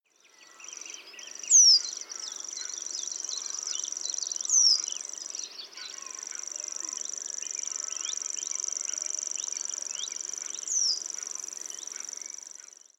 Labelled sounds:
Common Reed Bunting (Emberiza schoeniclus)
- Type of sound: call
- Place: Scherpenheuvel-Zichem, Vlaams-Brabant, Vlaanderen, Belgium
- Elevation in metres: 10
- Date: 2021-04-20 20:35